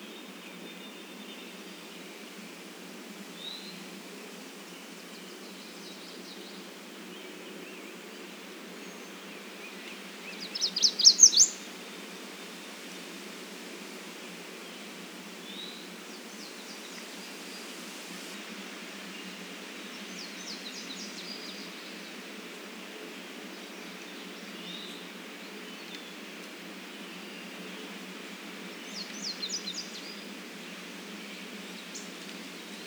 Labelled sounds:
Chestnut-sided Warbler (Setophaga pensylvanica)
- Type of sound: song